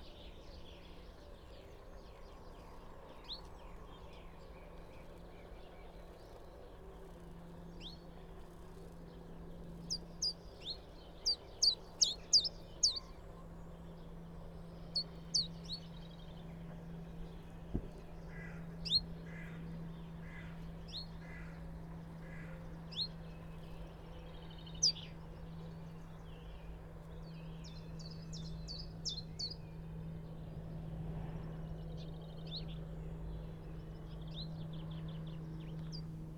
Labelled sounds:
Common Chiffchaff (Phylloscopus collybita)